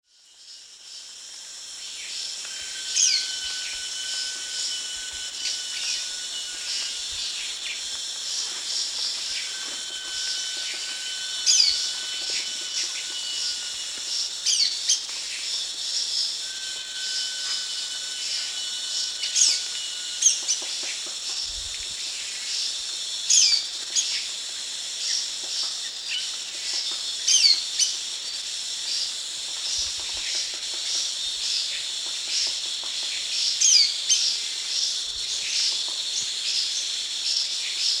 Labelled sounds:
Grey-and-buff Woodpecker (Hemicircus concretus)
- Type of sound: call
- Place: Danum Valley, Sabah, Borneo, Malaysia
- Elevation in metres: 240